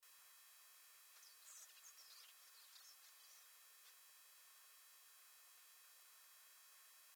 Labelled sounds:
White-tailed Stonechat (Saxicola leucurus)
- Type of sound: song
- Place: Myanmar near Bagan on Irrawaddy River floodplain, Myanmar
- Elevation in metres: 60
- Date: 2014-12-02 07:15
- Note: Singing from the top of 2m-tall grass; single song phrase. Female plumaged bird